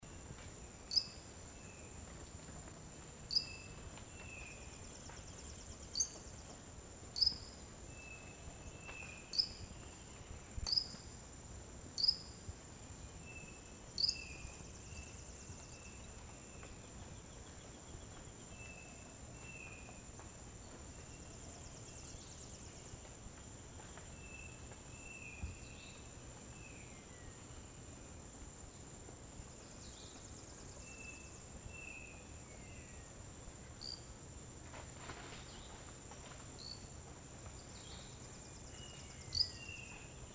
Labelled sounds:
Black-capped Pygmy Tyrant (Myiornis atricapillus)
- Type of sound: call, song
- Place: 9.5km NW Pedro Vicente Maldonado, Pichincha, Ecuador
- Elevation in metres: 450
- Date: 1997-07-13 09:10
- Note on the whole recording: Natural song of unseen individual